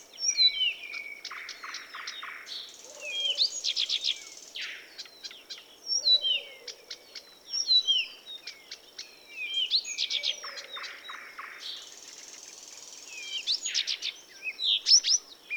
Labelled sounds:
Blyth's Reed Warbler (Acrocephalus dumetorum)